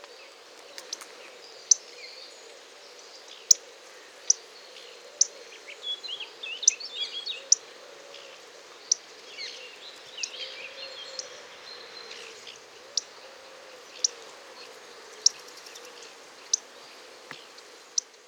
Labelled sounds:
Common Grasshopper Warbler (Locustella naevia)